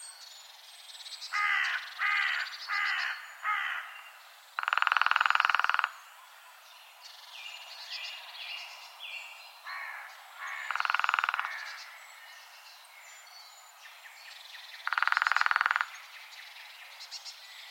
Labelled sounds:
Lesser Spotted Woodpecker (Dryobates minor)
- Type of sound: drumming